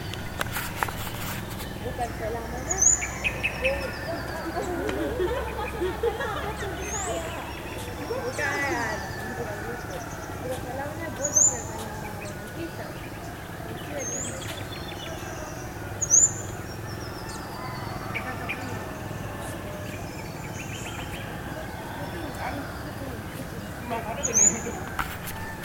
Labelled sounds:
Blood-breasted Flowerpecker (Dicaeum sanguinolentum)
- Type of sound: call
- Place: Bali Botannical Gardens, Indonesia
- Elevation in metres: 1300
- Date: 2016-09-10 06:00